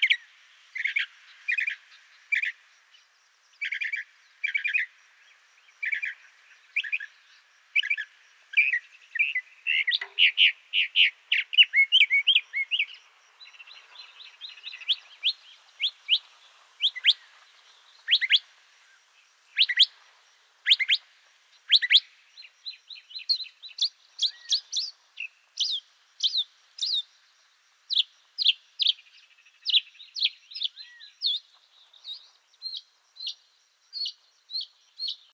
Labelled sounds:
Northern Mockingbird (Mimus polyglottos)
- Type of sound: song